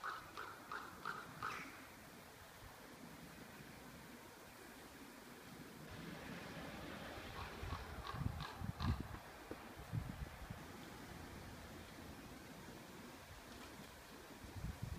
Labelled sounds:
Northern Raven (Corvus corax)
- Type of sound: flight call
- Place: Istanbul, Darussafaka, Maslak, Turkey
- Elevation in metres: 70
- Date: 2018-07-31 11:00
- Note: Two distinct calls in one recording